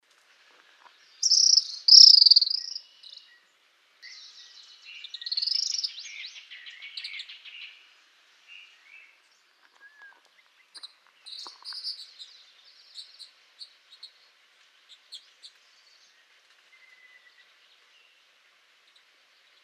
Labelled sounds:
Tropical Kingbird (Tyrannus melancholicus)
- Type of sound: call
- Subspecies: satrapa
- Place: San Bernardino National Wildlife Refuge, Cochise County, Arizona, United States
- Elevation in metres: 1100
- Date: 2015-05-17 06:40
- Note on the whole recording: two birds on breeding territory, calling as changing perches, getting together, splitting up, . . . .; interval shortened at 0:04 and 1:55